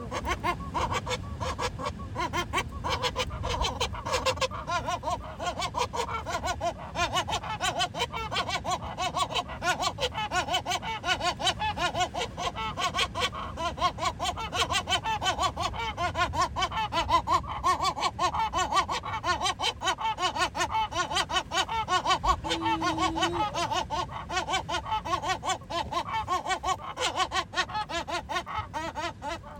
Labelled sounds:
Cory's Shearwater (Calonectris borealis)
- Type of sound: mating
- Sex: male
- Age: adult
- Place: Peniche, Leiria District, Portugal
- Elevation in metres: 10
- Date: 2023-05-28 01:00
- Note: A couple of Cory's mating in its nest. The sound came from the male. In Melreu colony, Berlenga island